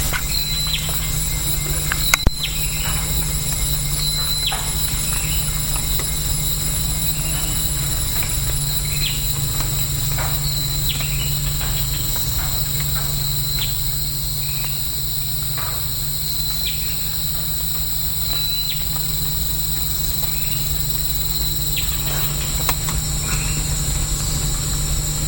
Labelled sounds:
Ashy Tailorbird (Orthotomus ruficeps)
- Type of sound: song
- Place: Rainforest Discovery Center, Sepilok, Sabah, Borneo, Malaysia
- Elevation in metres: 20
- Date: 2012-11-17 08:52